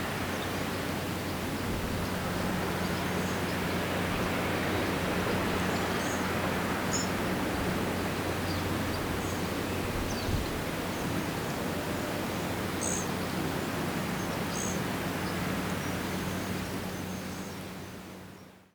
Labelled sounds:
European Pied Flycatcher (Ficedula hypoleuca)
- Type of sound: call